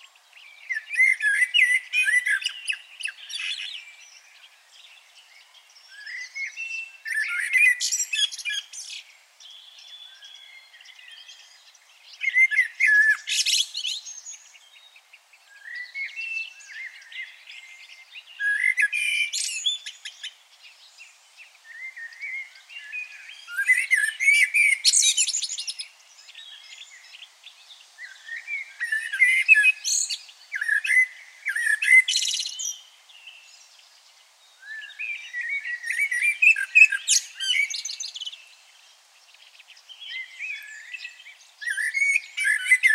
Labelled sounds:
Common Blackbird (Turdus merula)
- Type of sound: song